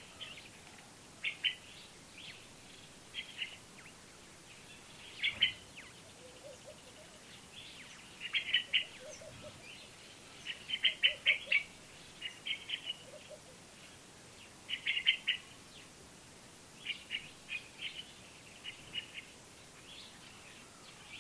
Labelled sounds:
Cape Bulbul (Pycnonotus capensis)
- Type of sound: call